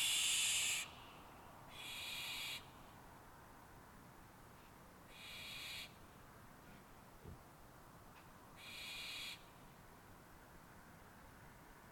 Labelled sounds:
Western Barn Owl (Tyto alba)